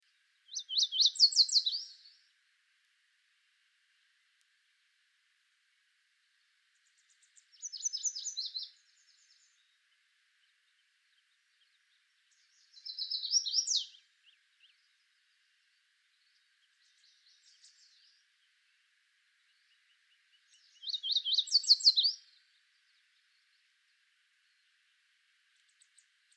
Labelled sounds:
American Yellow Warbler (Setophaga aestiva)
- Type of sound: call, dawn song
- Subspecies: sonorana
- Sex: male
- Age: adult
- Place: Whitewater Draw WA, near McNeal, Cochise Co, Arizona, United States
- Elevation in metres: 1200
- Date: 2020-04-30 05:01
- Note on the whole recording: two birds, the louder one inserting itself after about 5:40 and inserting many chips, often part of warbler dawn songs; mp3 heavily filtered to remove industrial machinery, blackbird roost, and, in the process, some lovely doves